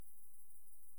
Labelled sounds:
Speckled Bush-cricket (Leptophyes punctatissima)
- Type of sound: calling song
- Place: Vaals, Vijlen, Groenenweg, Netherlands
- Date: 2017-09-01 22:00